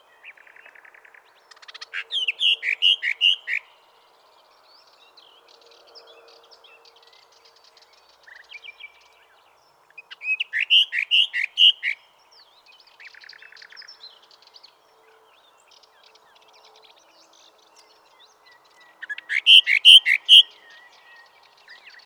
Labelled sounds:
Western Orphean Warbler (Curruca hortensis)
- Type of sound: song